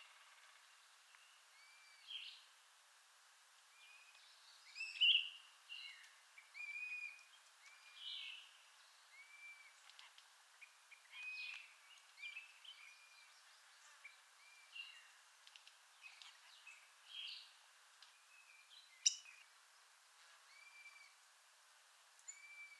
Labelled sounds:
Dusky-capped Flycatcher (Myiarchus tuberculifer)
- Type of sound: call